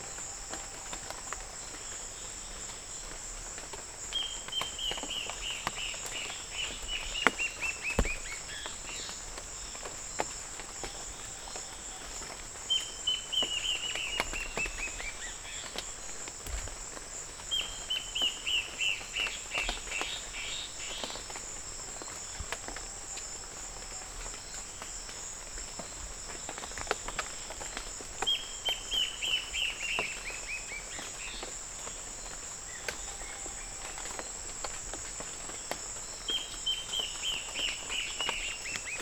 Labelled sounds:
Peruvian Warbling Antbird (Hypocnemis peruviana)
- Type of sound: song
- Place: Brazil
- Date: 2009-04-14
- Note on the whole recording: track T2076